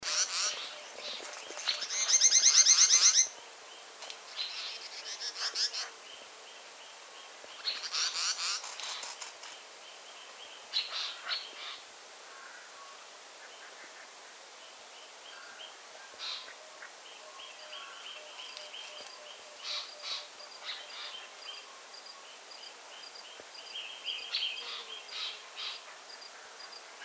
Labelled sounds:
Blue-mantled Crested Flycatcher (Trochocercus cyanomelas)
- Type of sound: call, song
- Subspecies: bivittatus
- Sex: male
- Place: Arabuko-Sokoke Forest, Kenya
- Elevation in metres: 60
- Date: 2018-12-05 09:11